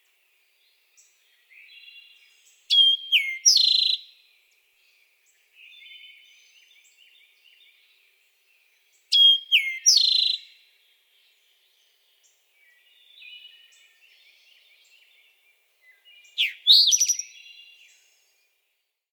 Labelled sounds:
Eastern Towhee (Pipilo erythrophthalmus)
- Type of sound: song